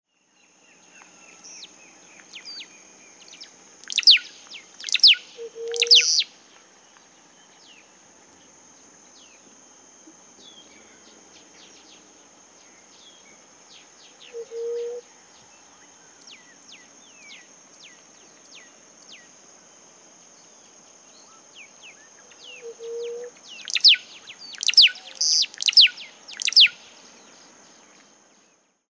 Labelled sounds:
Scrub Blackbird (Dives warczewiczi)
- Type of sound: song
- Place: Humedal Tembladera, El Oro, Ecuador
- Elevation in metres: 10
- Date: 2018-08-04 07:00